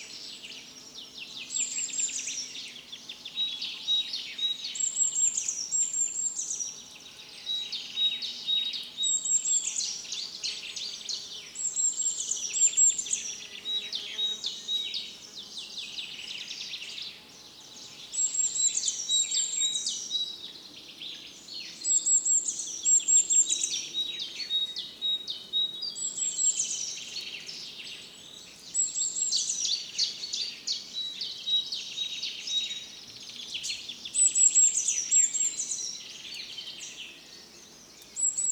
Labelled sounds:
Great Tit (Parus major)
- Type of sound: song